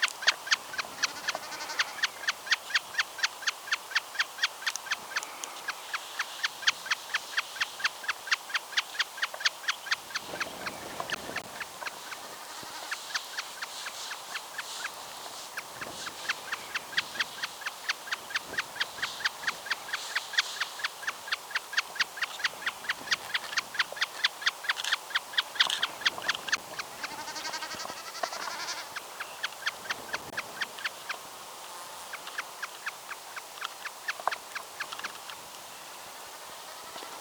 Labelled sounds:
Common Snipe (Gallinago gallinago)